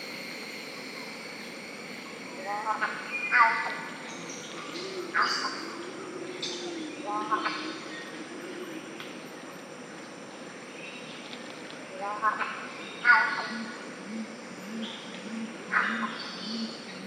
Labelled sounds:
Yellow-faced Myna (Mino dumontii)
- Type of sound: call